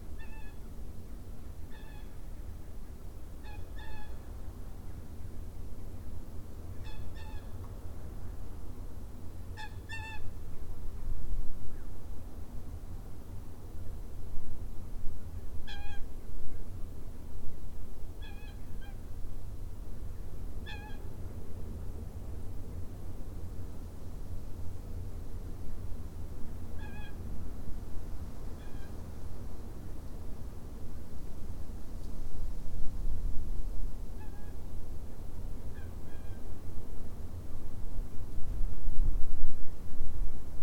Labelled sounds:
Eurasian Coot (Fulica atra)
- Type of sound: nocturnal flight call